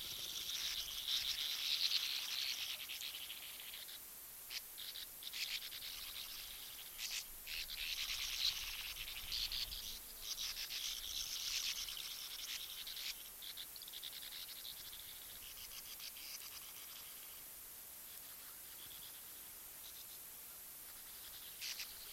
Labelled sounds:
Sand Martin (Riparia riparia)